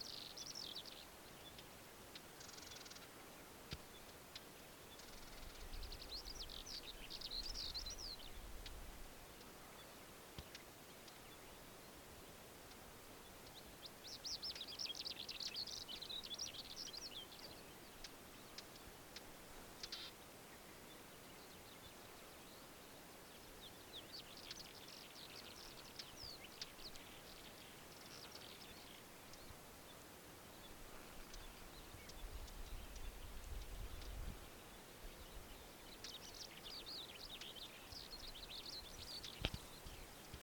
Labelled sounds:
Calandra Lark (Melanocorypha calandra)
- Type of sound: song